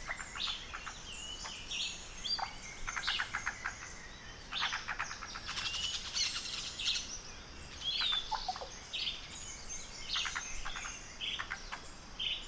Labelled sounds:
Chestnut-headed Oropendola (Psarocolius wagleri)